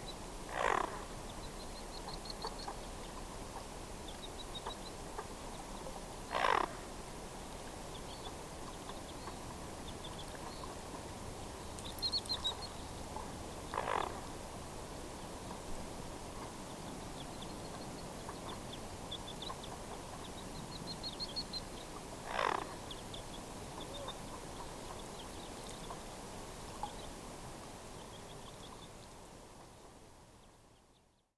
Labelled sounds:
Tufted Duck (Aythya fuligula)
- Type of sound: call